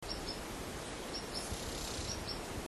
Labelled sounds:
White-sided Flowerpiercer (Diglossa albilatera)
- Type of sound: song
- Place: RNA El Dorado, Sierra de Santa Marta, Magdalena, Colombia
- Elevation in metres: 2550
- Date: 2006-09-03 10:26